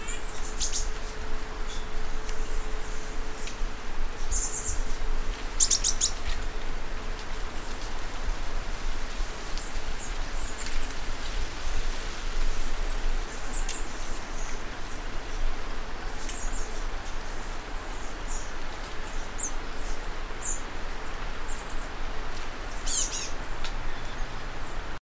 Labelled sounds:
Chestnut-backed Chickadee (Poecile rufescens)
- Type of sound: call